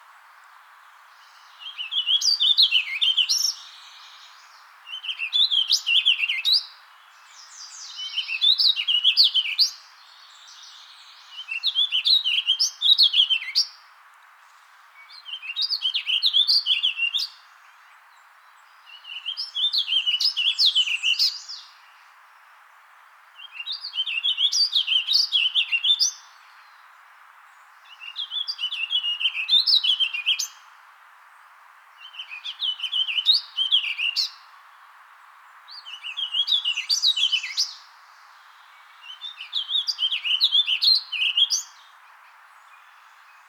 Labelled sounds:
Warbling Vireo (Vireo gilvus)
- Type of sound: song
- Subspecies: gilvus
- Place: Inglewood Bird Sanctuary, Calgary, Alberta, Canada
- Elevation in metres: 1000
- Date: 2017-07-02 07:36